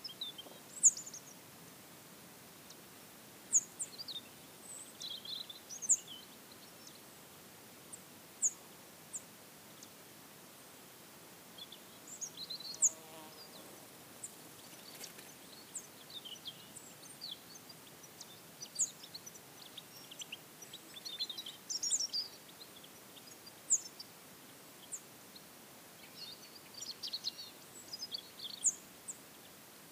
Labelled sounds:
Cirl Bunting (Emberiza cirlus)
- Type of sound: call
- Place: Cabranosa, Sagres, Vila do Bispo, Faro, Portugal
- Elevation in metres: 60
- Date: 2020-10-30 15:00